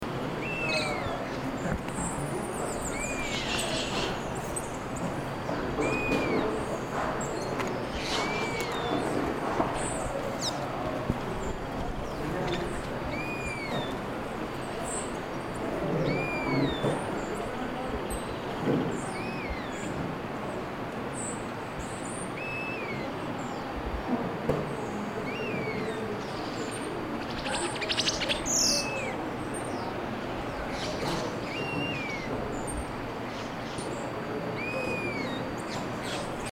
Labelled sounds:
Buff-bellied Puffbird (Notharchus swainsoni)
- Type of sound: call
- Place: Miracatu, São Paulo, Brazil
- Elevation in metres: 480
- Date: 2022-07-09 08:00